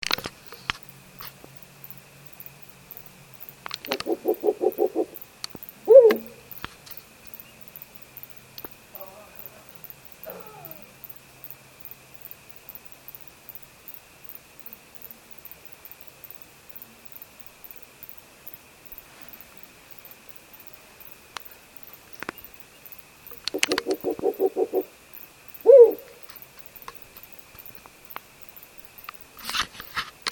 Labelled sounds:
Rufous-banded Owl (Strix albitarsis)
- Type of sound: song
- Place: Jardín, Antioquia, Colombia
- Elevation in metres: 2900
- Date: 2015-11-08 04:00